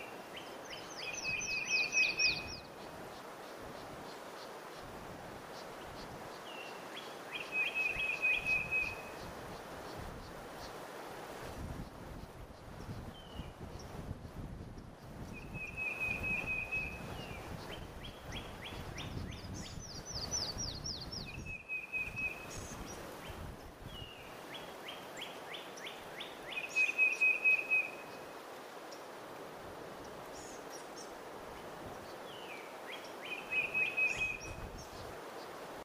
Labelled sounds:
Tufted Titmouse (Baeolophus bicolor)